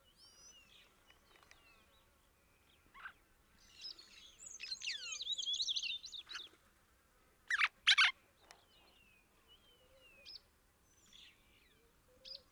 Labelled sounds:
White-browed Sparrow-Weaver (Plocepasser mahali)
- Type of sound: song